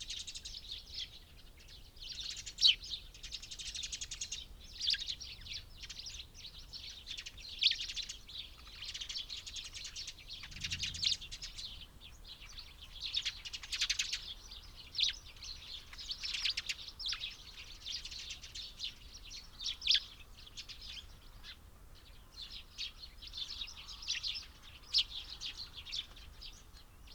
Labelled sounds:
Eurasian Tree Sparrow (Passer montanus)
- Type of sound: call